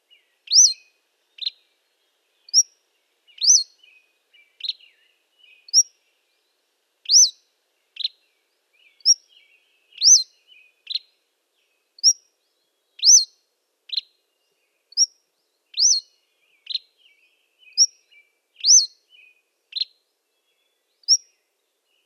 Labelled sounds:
Cordilleran Flycatcher (Empidonax occidentalis)
- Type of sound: dawn song